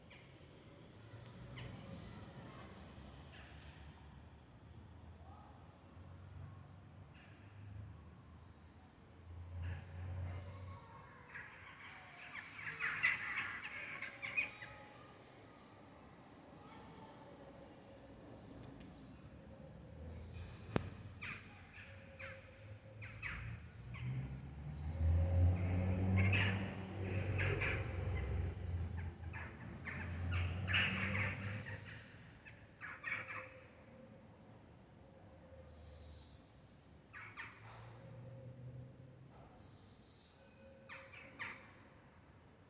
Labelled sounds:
Western Jackdaw (Coloeus monedula)
- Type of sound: alarm call, call, song
- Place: Cossato, Provincia di Biella, Piemonte, Italy
- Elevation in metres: 260
- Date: 2023-02-24 11:52